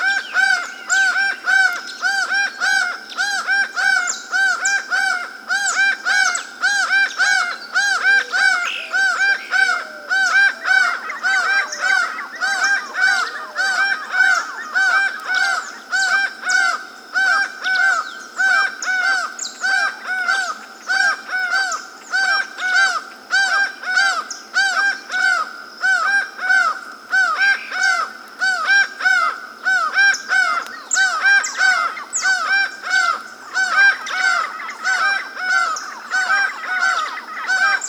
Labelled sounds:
Laughing Falcon (Herpetotheres cachinnans)